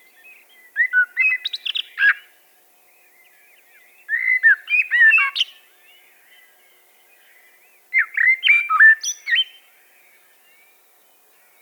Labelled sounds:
Common Blackbird (Turdus merula)